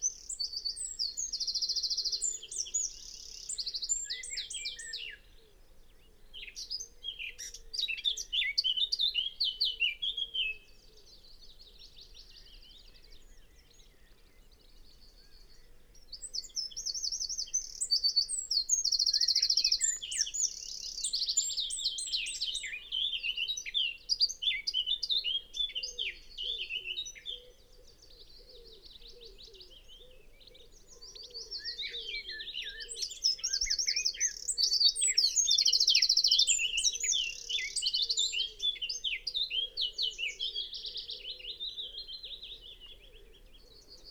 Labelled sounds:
Eurasian Blackcap (Sylvia atricapilla)
- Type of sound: song